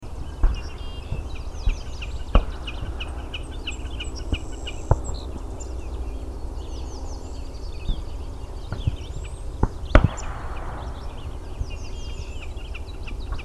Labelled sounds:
Wilson's Snipe (Gallinago delicata)
- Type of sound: call
- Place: Wood Buffalo (near Fort McMurray), Division No. 16, Alberta, Canada
- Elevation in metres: 260
- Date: 2013-06-02 06:00